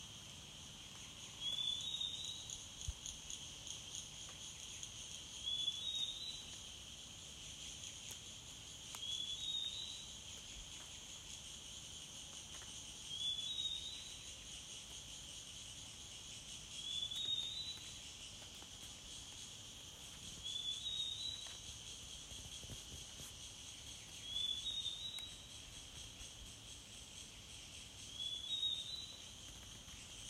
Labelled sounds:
Large Niltava (Niltava grandis)
- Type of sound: song
- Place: Jiangjiazhai, Baoshan, Yunnan, China
- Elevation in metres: 1800
- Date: 2022-05-20 17:29